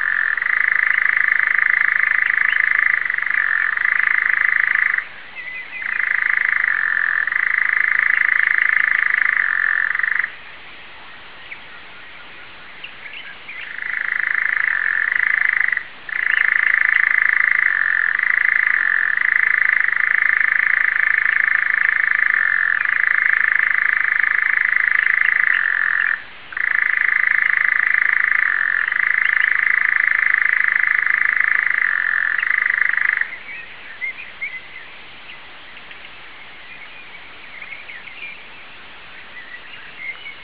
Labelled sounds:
European Nightjar (Caprimulgus europaeus)
- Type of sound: song